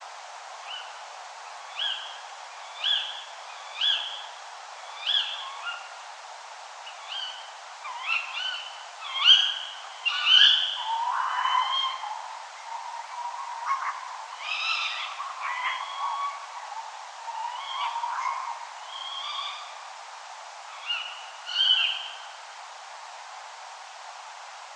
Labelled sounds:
Tawny Owl (Strix aluco)
- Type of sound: call
- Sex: female
- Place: Augsburg-Siebenbrunn - KrKoWi, Germany
- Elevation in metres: 490
- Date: 2012-09-29
- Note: "..& excited call" -- in mixed forest -- sound was trapped habi: 'KrKoWi'